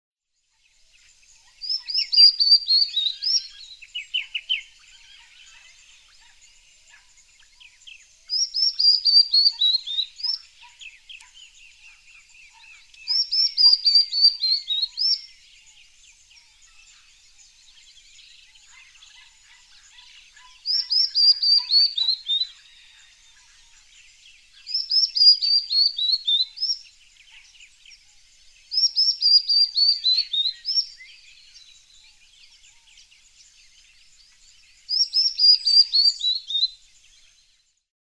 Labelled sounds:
Tropical Gnatcatcher (Polioptila plumbea)
- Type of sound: song
- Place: Peninsula de Araya, Sucre, Venezuela
- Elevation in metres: 0
- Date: 2003-07-28 07:00
- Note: ID certainty 100%. (Archiv. tape 172 side B track 23 seq. A)